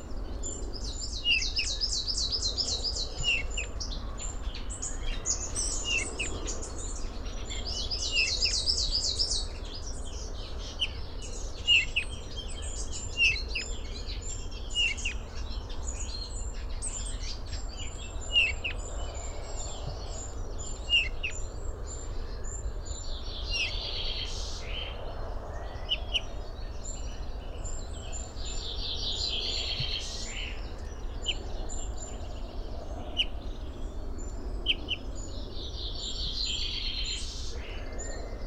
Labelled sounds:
Eurasian Bullfinch (Pyrrhula pyrrhula)
- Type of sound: call